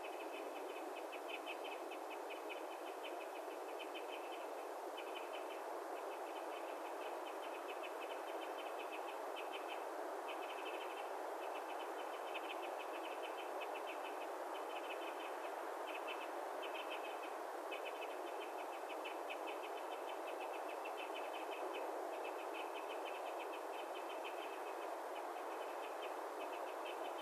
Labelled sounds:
Red Crossbill (Loxia curvirostra)
- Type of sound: call